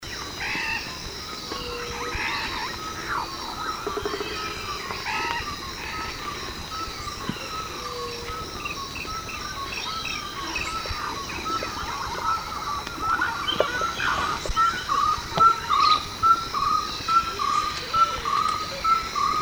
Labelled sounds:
Chestnut-headed Crake (Rufirallus castaneiceps)
- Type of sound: song
- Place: Reserva Extrativista Alto Juruá. Foz do Breu, Brazil
- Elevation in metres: 240
- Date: 1999-09-14 06:00
- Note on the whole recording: Low vegetation between river and airstrip - two birds singing, one in front of and one behind mic - same birds recorded later after playback in XC66576